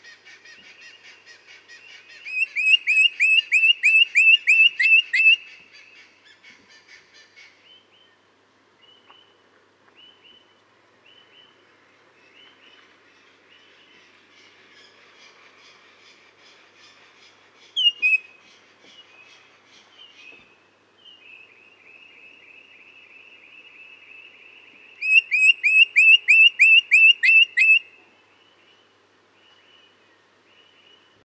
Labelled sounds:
Noisy Miner (Manorina melanocephala)
- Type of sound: call